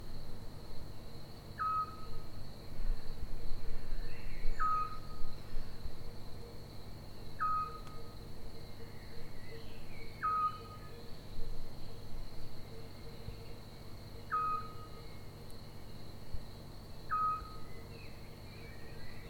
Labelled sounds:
Eurasian Scops Owl (Otus scops)
- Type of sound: song
- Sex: male
- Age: adult
- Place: Arc-et-Senans, Doubs, Bourgogne-Franche-Comté, France
- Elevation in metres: 240
- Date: 2021-05-12 21:30